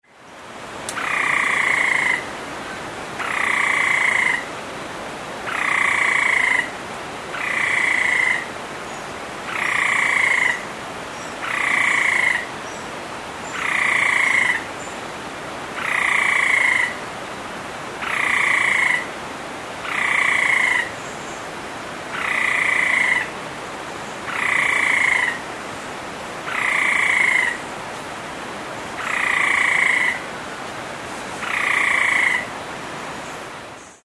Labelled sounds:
Stiles's Tapaculo (Scytalopus stilesi)
- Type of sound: song
- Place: DCS Campoalegre - Carretera entrada San Vicente, Santa Rosa de Cabal, Risaralda, Colombia
- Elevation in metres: 2600
- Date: 2021-03-07 08:00